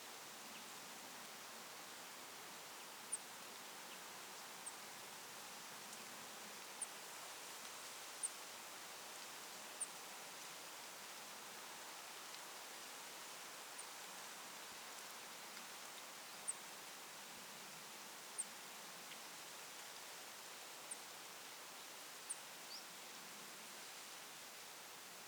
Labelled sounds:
Rock Bunting (Emberiza cia)
- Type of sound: call